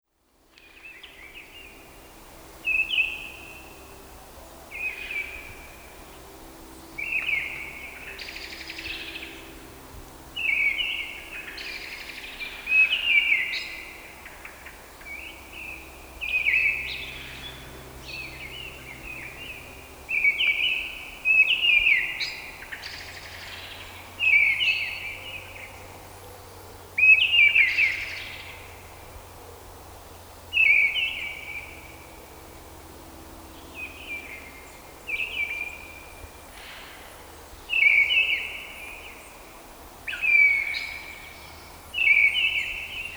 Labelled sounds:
Mistle Thrush (Turdus viscivorus)
- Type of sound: song
- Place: Naturpark Stromberg-Heuchelberg, Baden-Württemberg, Germany
- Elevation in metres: 420
- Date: 2015-02-25
- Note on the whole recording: Perched on top of Fir tree. Late afternoon in mixed forest